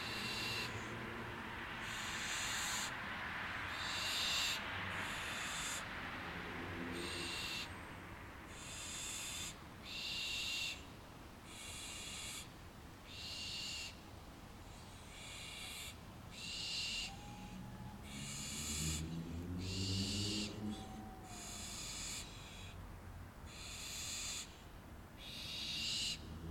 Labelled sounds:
Western Barn Owl (Tyto alba)
- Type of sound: begging call